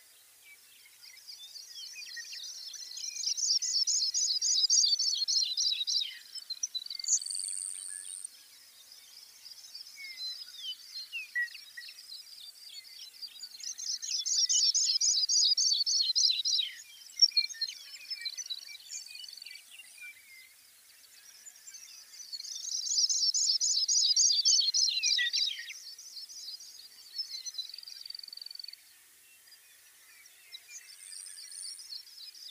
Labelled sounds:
Sprague's Pipit (Anthus spragueii)
- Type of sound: flight song